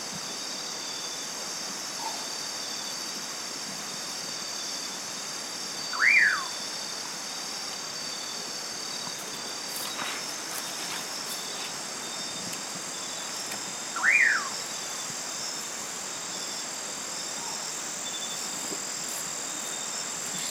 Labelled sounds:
Pauraque (Nyctidromus albicollis)
- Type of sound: song